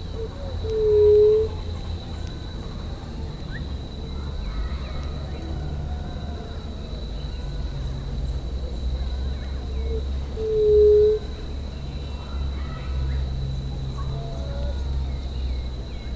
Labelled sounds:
White-tipped Dove (Leptotila verreauxi)
- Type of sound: song